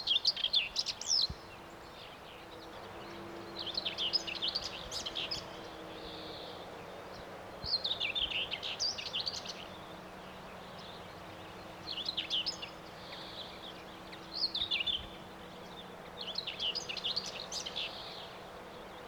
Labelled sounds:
Common Whitethroat (Curruca communis)
- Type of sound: song